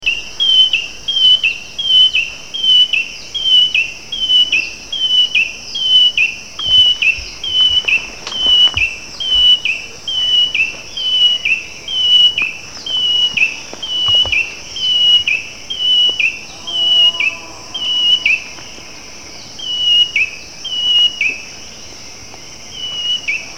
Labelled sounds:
White-eared Tailorbird (Orthotomus cinereiceps)
- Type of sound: alarm call
- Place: Pasonanca Natural Park, Zamboanga Peninsula, Mindanao, Philippines
- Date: 1996-04-05